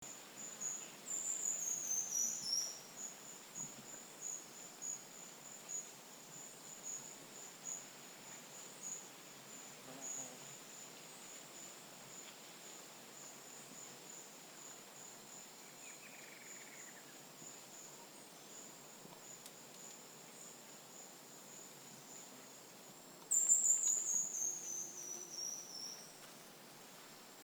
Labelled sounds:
Hook-billed Hermit (Glaucis dohrnii)
- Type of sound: song
- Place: Sucupira - Santa Cruz Cabrália, Bahia, Brazil
- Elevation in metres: 80
- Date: 2013-10-16 07:00
- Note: FCF01051 - Fonoteca Casa da Floresta